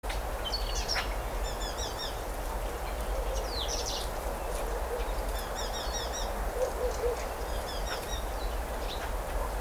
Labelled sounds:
Eurasian Hobby (Falco subbuteo)
- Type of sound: call
- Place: Temirlan, Ordabasy District, South Kazakhstan, Kazakhstan
- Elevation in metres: 280
- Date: 2014-05-14 18:30